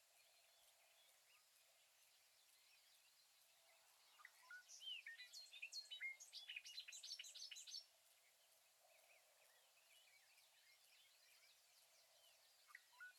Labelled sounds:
Bobolink (Dolichonyx oryzivorus)
- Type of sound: song